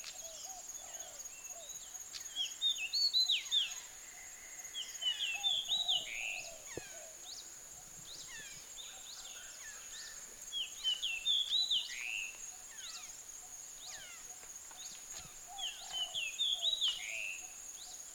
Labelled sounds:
Pied Bush Chat (Saxicola caprata)
- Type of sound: song